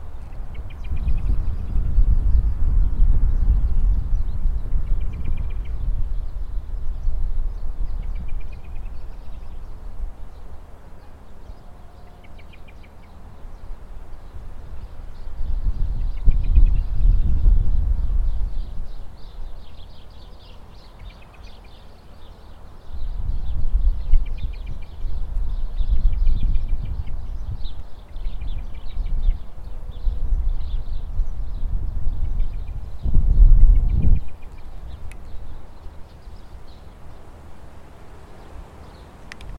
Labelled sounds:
Common Blackbird (Turdus merula)
- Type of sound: call